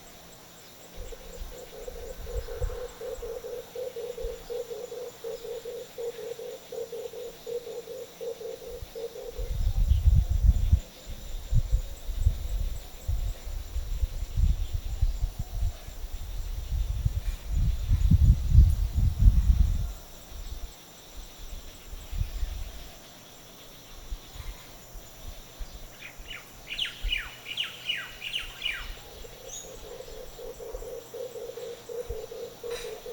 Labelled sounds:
Red Collared Dove (Streptopelia tranquebarica)
- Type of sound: song
- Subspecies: humilis
- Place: Jincheng, Taiwan
- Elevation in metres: 20
- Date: 2018-07-25 06:58